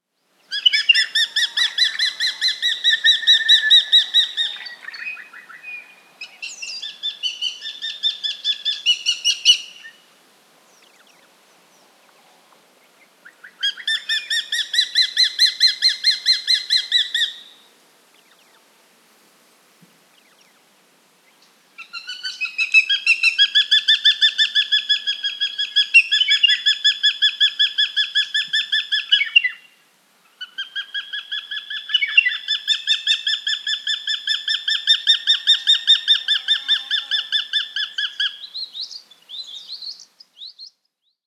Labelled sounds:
Nankeen Kestrel (Falco cenchroides)
- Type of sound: call
- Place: Gluepot, South Australia, Australia
- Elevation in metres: 70
- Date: 2016-08-31 08:00